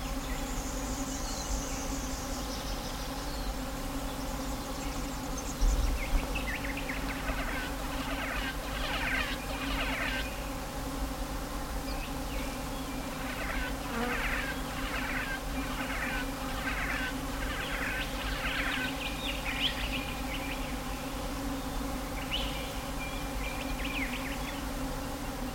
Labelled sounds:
Black-faced Cuckooshrike (Coracina novaehollandiae)
- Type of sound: call